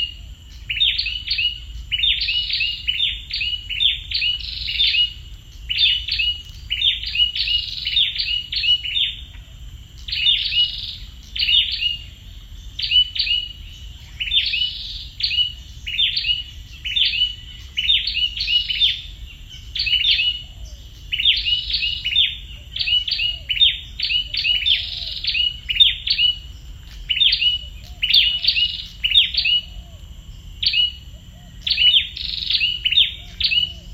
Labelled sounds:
Ashy Tailorbird (Orthotomus ruficeps)